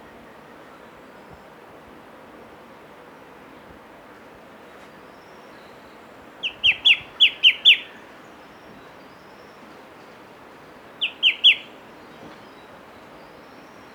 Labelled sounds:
Blyth's Shrike-babbler (Pteruthius aeralatus)
- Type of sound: song